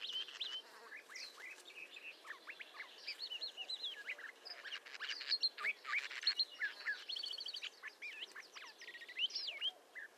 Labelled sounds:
Curve-billed Thrasher (Toxostoma curvirostre)